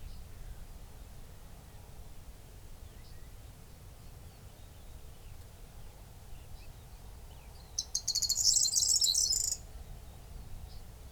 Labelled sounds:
Corn Bunting (Emberiza calandra)
- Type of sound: song